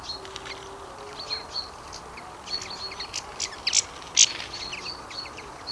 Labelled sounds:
Common Linnet (Linaria cannabina)
- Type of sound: call, flight call, interaction call, rattle
- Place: Davron, Yvelines, Île-de-France, France
- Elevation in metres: 110
- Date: 2021-10-17 09:00